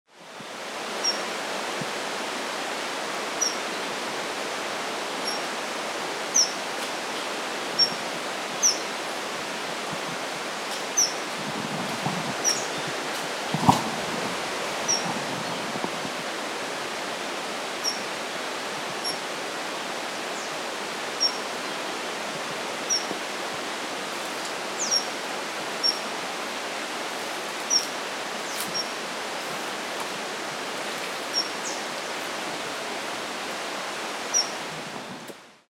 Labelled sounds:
Golden-eyed Flowerpiercer (Diglossa glauca)
- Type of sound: call
- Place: Río Blanco (Parte Alta), Cordillera del Cóndor, Ecuador
- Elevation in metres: 2100
- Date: 2017-09-07 10:00